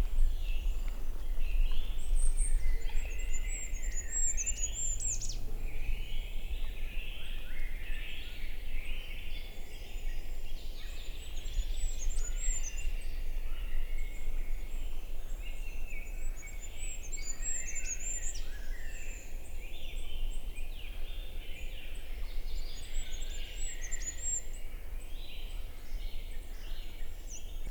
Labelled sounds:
Goldcrest (Regulus regulus)
- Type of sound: song